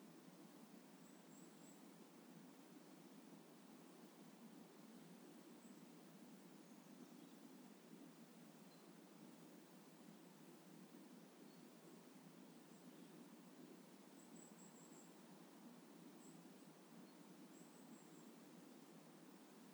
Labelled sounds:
Goldcrest (Regulus regulus)
- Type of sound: call
- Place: Bobingen / Schwettinger -in Bayern, Germany
- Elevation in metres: 516
- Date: 2020-11-01